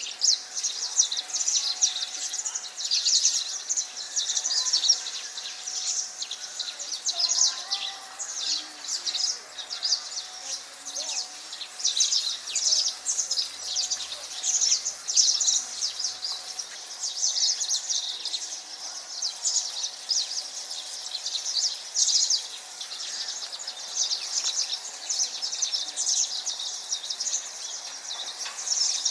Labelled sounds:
House Sparrow (Passer domesticus)